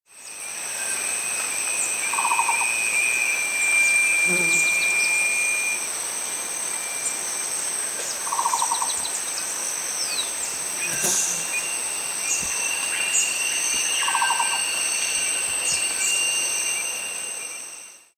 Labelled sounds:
Thrush-like Antpitta (Myrmothera campanisona)
- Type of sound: alarm call
- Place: Roura, Beauséjour, French Guiana
- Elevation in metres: 110
- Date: 2019-09-15 10:30